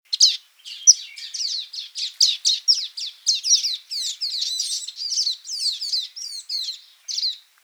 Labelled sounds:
Mauritius Grey White-eye (Zosterops mauritianus)
- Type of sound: call
- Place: Black River Gorge National Park, Machabee trail, Mauritius
- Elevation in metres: 600
- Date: 2012-11-19